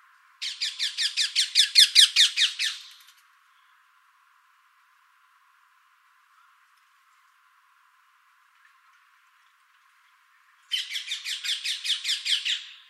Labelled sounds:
Rose-ringed Parakeet (Psittacula krameri)
- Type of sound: call